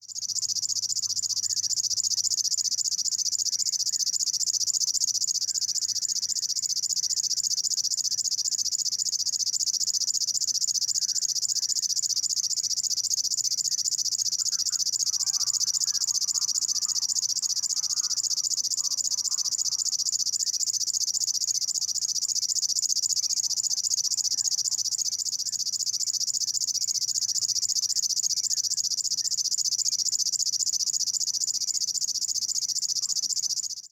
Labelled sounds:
River Warbler (Locustella fluviatilis)
- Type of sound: song
- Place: Kvismaren, Närke, Sweden
- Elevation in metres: 30
- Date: 2014-05-24 23:22
- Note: Song from a bird in a shrubbery just at the shore of the lake